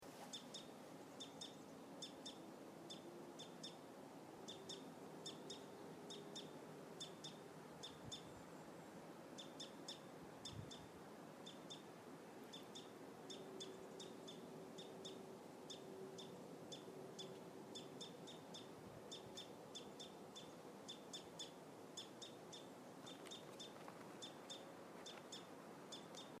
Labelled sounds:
Winter Wren (Troglodytes hiemalis)
- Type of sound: alarm call
- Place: Marsh - Billings - Rockefeller National Historic Park (near Woodstock), Windsor, Vermont, United States
- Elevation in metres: 260
- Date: 2014-01-09 09:00